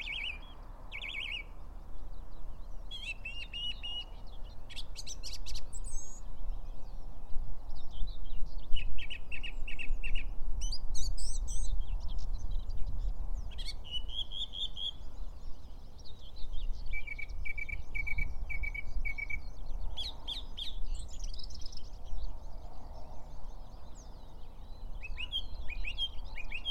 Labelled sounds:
Song Thrush (Turdus philomelos)
- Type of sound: song